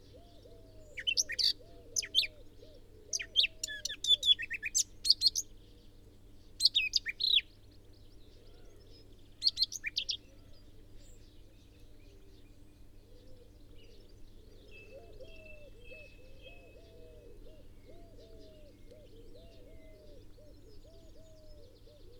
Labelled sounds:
Eurasian Blackcap (Sylvia atricapilla)
- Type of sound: song
- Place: Ryedale District (near Helperthorpe), North Yorkshire, England, United Kingdom
- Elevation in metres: 80
- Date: 2017-06-23 06:25